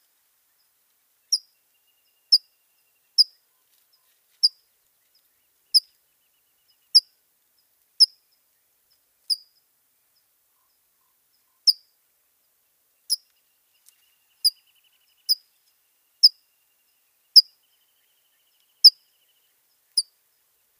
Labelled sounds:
California Towhee (Melozone crissalis)
- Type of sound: call